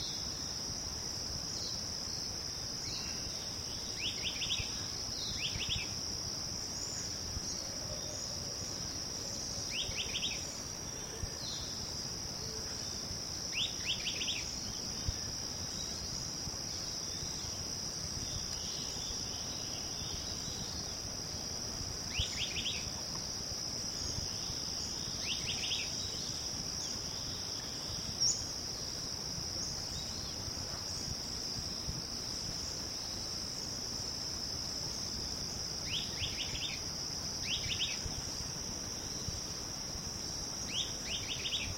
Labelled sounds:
Sooty-headed Tyrannulet (Phyllomyias griseiceps)
- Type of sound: song